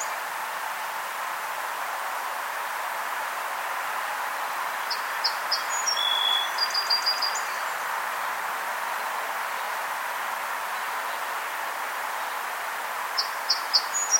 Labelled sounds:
Song Sparrow (Melospiza melodia)
- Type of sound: song